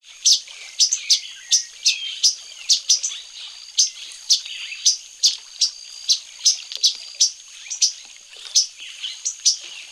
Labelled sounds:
Northern Waterthrush (Parkesia noveboracensis)
- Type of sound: call
- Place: Orinoco river islands, Amazonas, Venezuela
- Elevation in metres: 100
- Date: 1997-03-28 06:30
- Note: ID certainty 100%. (Archiv. tape 58 side B track 22 seq. A)